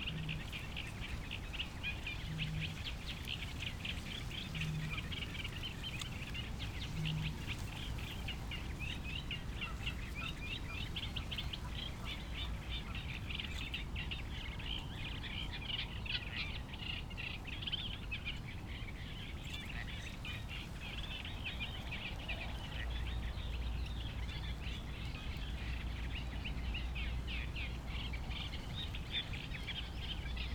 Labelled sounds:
Eurasian Reed Warbler (Acrocephalus scirpaceus)
- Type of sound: song